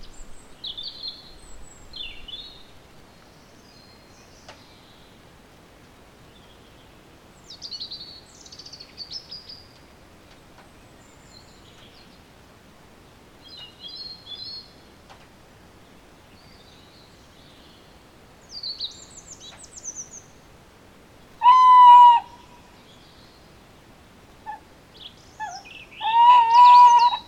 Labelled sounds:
Tawny Owl (Strix aluco)
- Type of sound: song